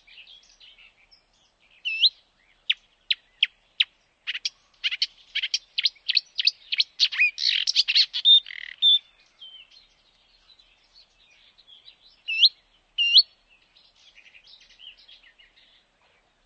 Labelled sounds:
Marsh Warbler (Acrocephalus palustris)